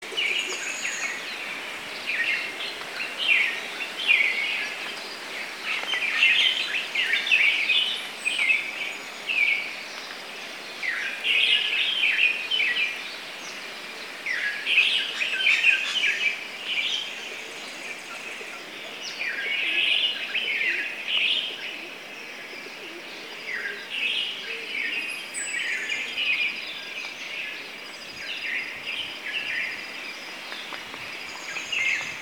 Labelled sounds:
Red-whiskered Bulbul (Pycnonotus jocosus)
- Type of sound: call, song
- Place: Curepipe, Plaines Wilhems, Mauritius
- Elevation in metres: 600
- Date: 2014-11-18 08:00